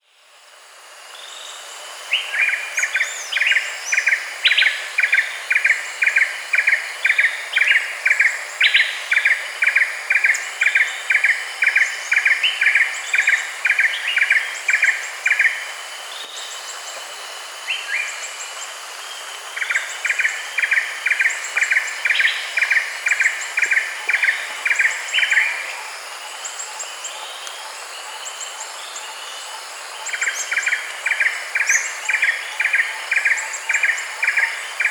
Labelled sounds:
Blue-eared Barbet (Psilopogon duvaucelii)
- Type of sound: song
- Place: HQ & Campground, Krung Ching Waterfall Station, Khao Luang National Park, Thailand
- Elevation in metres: 170
- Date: 2014-05-18 17:30